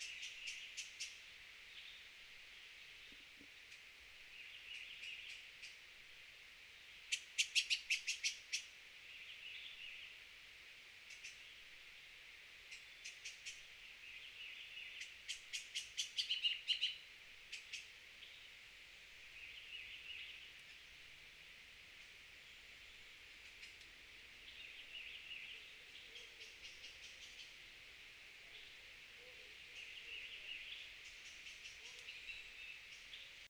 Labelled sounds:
Red-crowned Ant Tanager (Habia rubica)
- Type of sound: call